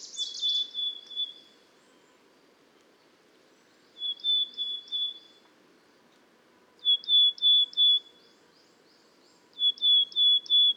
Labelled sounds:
Caspian Tit (Poecile hyrcanus)
- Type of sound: song